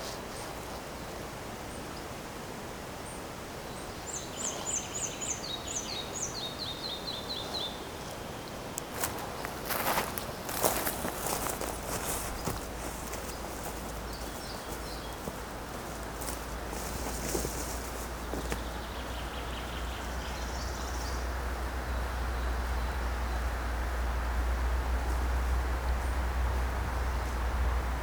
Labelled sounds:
Red-breasted Flycatcher (Ficedula parva)
- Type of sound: song